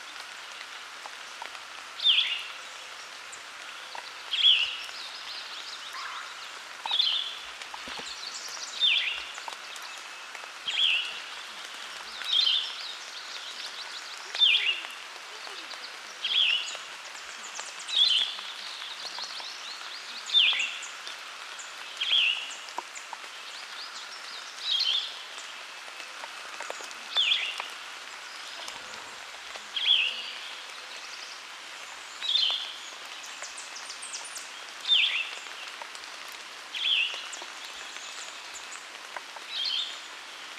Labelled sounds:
Yellow-throated Vireo (Vireo flavifrons)
- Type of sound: song
- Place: Shawnee State Forest, Scioto County, Ohio, United States
- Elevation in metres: 180
- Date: 2018-05-05 07:50